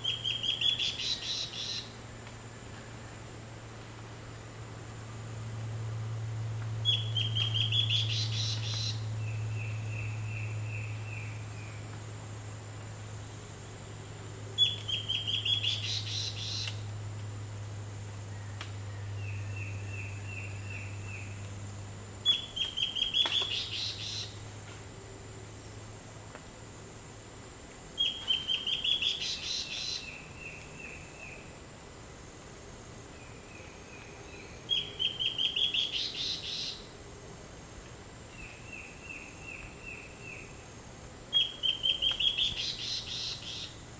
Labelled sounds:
Guianan Warbling Antbird (Hypocnemis cantator)
- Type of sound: song